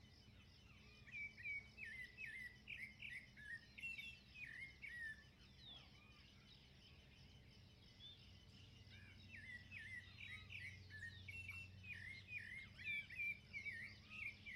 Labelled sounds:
Rufous-bellied Thrush (Turdus rufiventris)
- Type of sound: song
- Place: Colón, Departamento Colón, Entre Ríos, Argentina
- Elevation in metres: 10
- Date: 2023-10-25 05:30